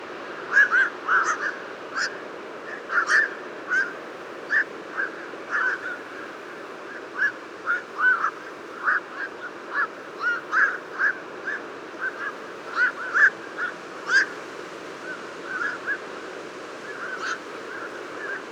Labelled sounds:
Black-crowned Night Heron (Nycticorax nycticorax)
- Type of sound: call
- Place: Dongyin Nursery, Taiwan
- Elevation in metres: 20
- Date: 2021-04-14 19:00